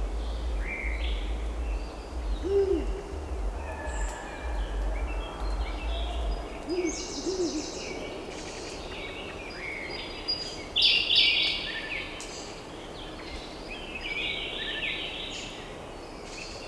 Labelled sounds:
Ural Owl (Strix uralensis)